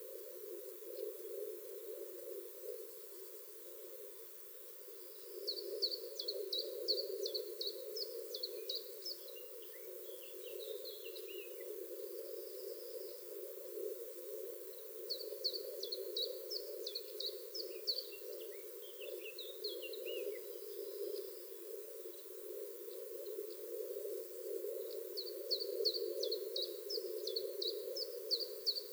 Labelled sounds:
Common Chiffchaff (Phylloscopus collybita)